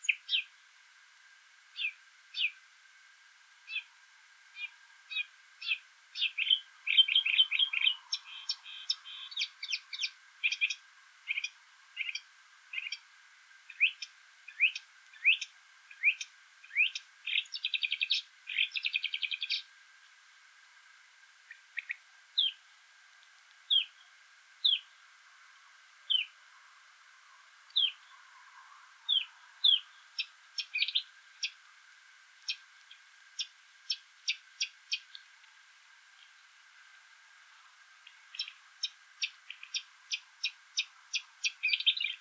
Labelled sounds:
Marsh Warbler (Acrocephalus palustris)
- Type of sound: song